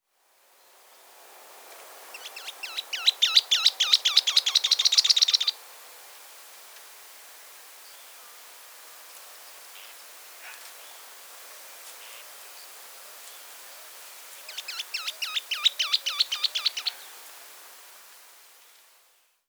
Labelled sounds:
Dusky-tailed Canastero (Pseudasthenes humicola)
- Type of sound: call, song
- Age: adult
- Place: Cerro La Campana - Santa Cecilia, Chile
- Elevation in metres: 360
- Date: 2024-01-21 19:30
- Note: ZOOM0001_Tr1 - Canastero Chileno 7.wav